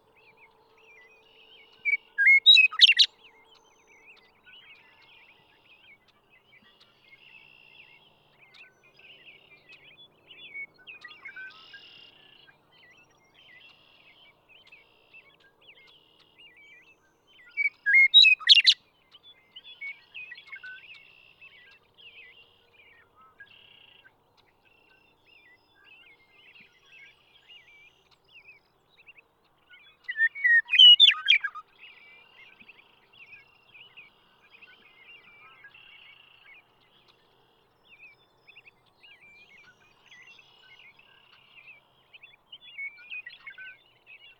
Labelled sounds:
Western Meadowlark (Sturnella neglecta)
- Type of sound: song